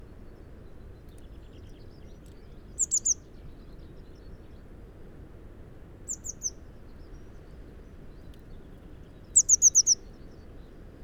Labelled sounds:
Eurasian Blue Tit (Cyanistes caeruleus)
- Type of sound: call
- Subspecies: obscurus
- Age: adult
- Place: Ryedale District (near Helperthorpe), North Yorkshire, England, United Kingdom
- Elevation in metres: 80
- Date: 2020-03-15 07:59
- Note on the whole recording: Blue tit call ... parabolic with dpa 4060s to MIxPre3 ... not filtered ... background noise